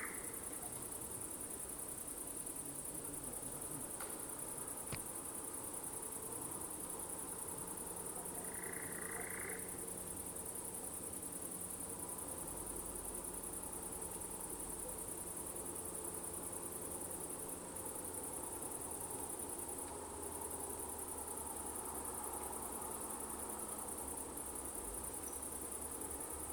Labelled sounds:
European Nightjar (Caprimulgus europaeus)
- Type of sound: song